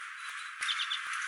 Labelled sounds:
Arctic Redpoll (Acanthis hornemanni)
- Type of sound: flight call
- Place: Arnhem, Arnhem, Gelderland, Netherlands
- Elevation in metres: 10
- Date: 2018-01-30 11:39
- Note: Bird localized on and sound captured from video